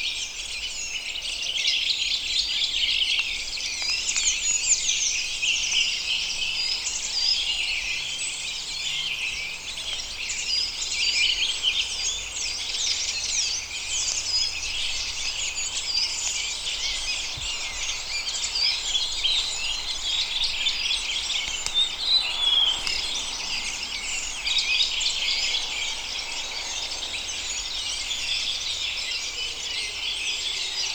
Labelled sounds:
Redwing (Turdus iliacus)
- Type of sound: call